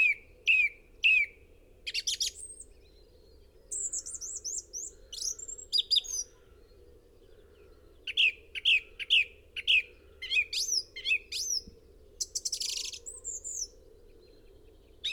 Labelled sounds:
Song Thrush (Turdus philomelos)
- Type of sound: song